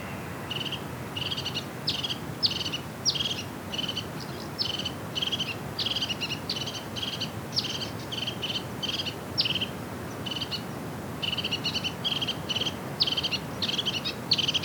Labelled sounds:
European Crested Tit (Lophophanes cristatus)